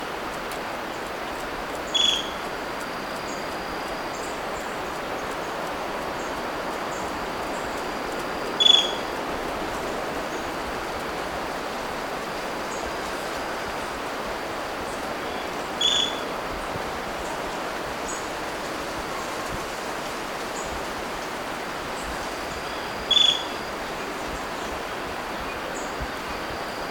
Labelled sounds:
Scale-crested Pygmy Tyrant (Lophotriccus pileatus)
- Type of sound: call
- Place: La Morada, Peru
- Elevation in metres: 2000
- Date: 2016-10-09 11:00